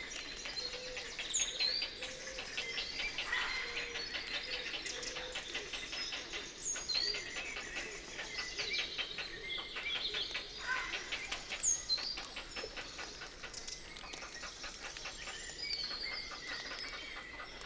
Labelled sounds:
Grey Heron (Ardea cinerea)